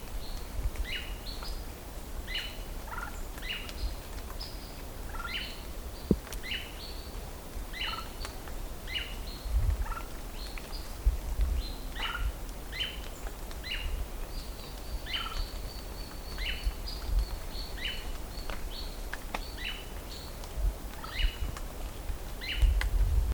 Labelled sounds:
Blue Manakin (Chiroxiphia caudata)
- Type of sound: call